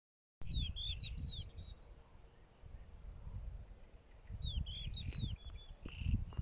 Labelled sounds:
Crested Lark (Galerida cristata)
- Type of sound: song
- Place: Gundinci, Općina Velika Kopanica, Brodsko-posavska županija, Croatia
- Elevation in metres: 10
- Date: 2021-06-05 8:00